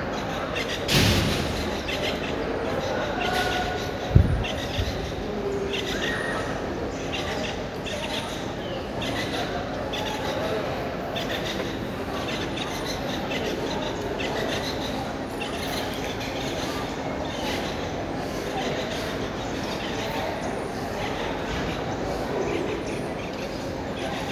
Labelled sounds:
Acorn Woodpecker (Melanerpes formicivorus)